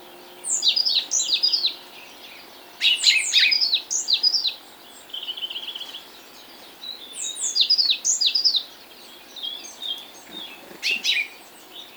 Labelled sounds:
African Blue Tit (Cyanistes teneriffae)
- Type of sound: song